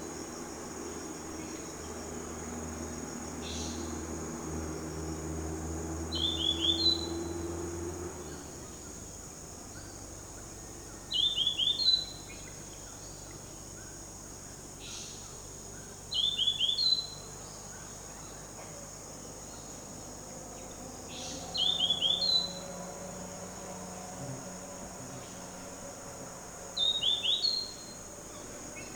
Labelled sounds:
Grey-headed Canary-flycatcher (Culicicapa ceylonensis)
- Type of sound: song